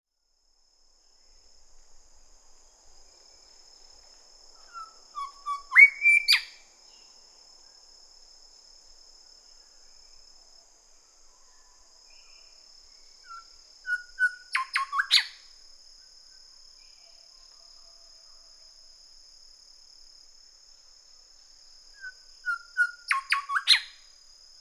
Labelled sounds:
Arafura Shrikethrush (Colluricincla megarhyncha)
- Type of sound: song
- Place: Djiru, Cassowary Coast Regional, Queensland, Australia
- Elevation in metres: 150
- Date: 2012-10-31 15:00